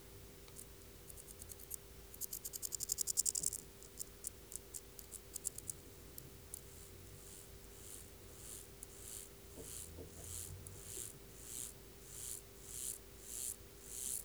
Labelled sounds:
Mottled Grasshopper (Myrmeleotettix maculatus)
- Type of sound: calling song, courtship song
- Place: Wekeromse Zand, Netherlands
- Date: 1993-06-06